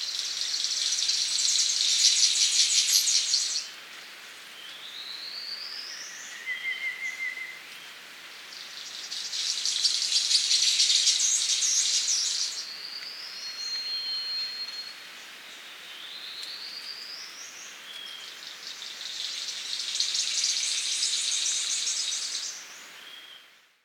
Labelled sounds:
King of Saxony Bird-of-paradise (Pteridophora alberti)
- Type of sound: song